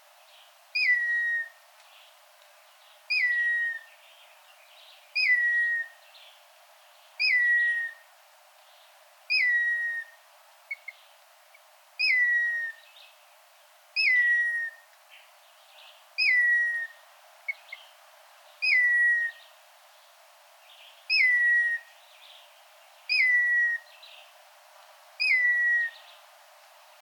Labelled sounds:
Rufous-tailed Attila (Attila phoenicurus)
- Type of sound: call